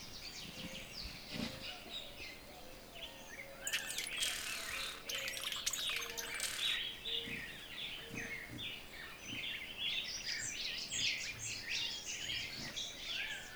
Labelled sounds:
Blue-throated Mountaingem (Lampornis clemenciae)
- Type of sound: radio static song